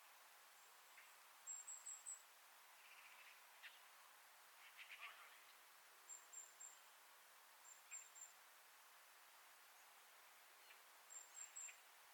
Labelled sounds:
Common Firecrest (Regulus ignicapilla)
- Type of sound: call
- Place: Baix Camp (near Cambrils), Tarragona, Catalunya, Spain
- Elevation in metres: 0
- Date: 2021-01-16 10:30